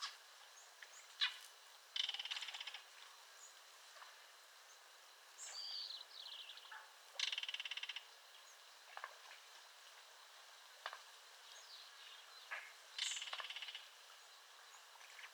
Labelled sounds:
Belted Kingfisher (Megaceryle alcyon)
- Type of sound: call